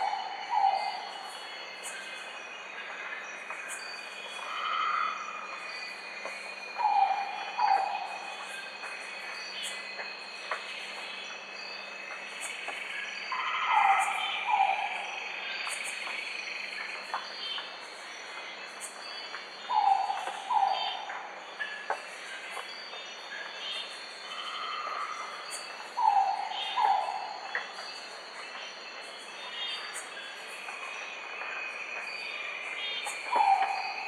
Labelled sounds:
Papuan Boobook (Ninox theomacha)
- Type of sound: song